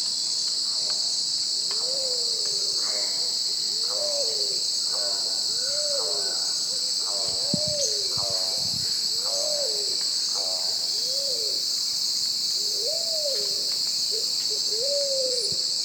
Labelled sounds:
Pale-vented Pigeon (Patagioenas cayennensis)
- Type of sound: song